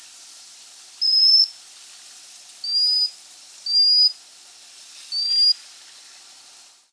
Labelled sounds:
Common Sandpiper (Actitis hypoleucos)
- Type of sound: call
- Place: Nordfriesland (near Reußenköge), Schleswig-Holstein, Germany
- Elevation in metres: 0
- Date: 2018-09-17 05:30
- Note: high pass filter, common sandpiper (Actitis hypoleucos) ?